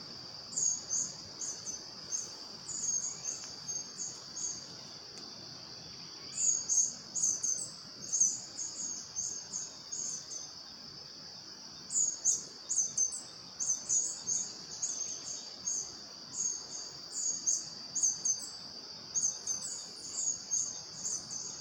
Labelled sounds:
Rufous-tailed Hummingbird (Amazilia tzacatl)
- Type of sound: dawn song